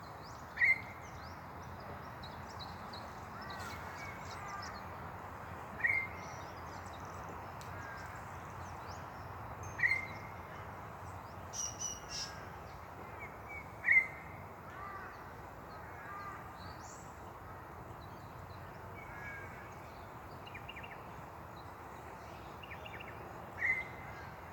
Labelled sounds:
Grey Shrikethrush (Colluricincla harmonica)
- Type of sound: call
- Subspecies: harmonica
- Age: adult
- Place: Aspley, Brisbane City, Queensland, Australia
- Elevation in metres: 30
- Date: 2020-05-21 09:54